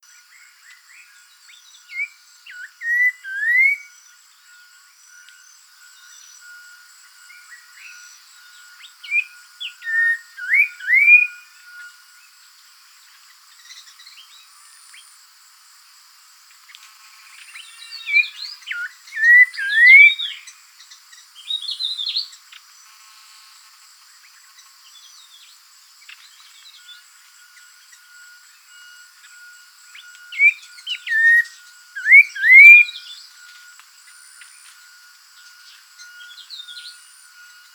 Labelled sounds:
Tanzanian Illadopsis (Illadopsis distans)
- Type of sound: call, song
- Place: Pugu Hills Nature Forest, Tanzania
- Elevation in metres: 216
- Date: 2021-04-26 18:09
- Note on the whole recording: Small flock (family) at night roost